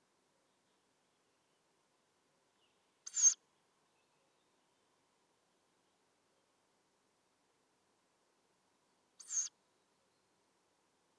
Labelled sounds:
Tawny Owl (Strix aluco)
- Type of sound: begging call